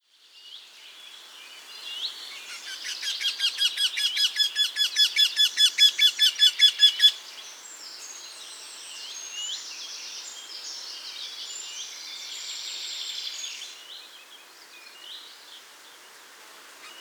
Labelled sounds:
Eurasian Wryneck (Jynx torquilla)
- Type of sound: song
- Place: Castricum, Castricum, Noord-Holland, Netherlands
- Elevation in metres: 10
- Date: 2019-05-30 07:00